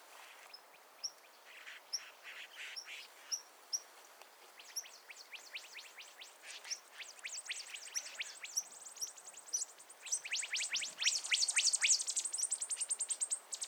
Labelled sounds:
Plain-tailed Warbling Finch (Microspingus alticola)
- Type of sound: call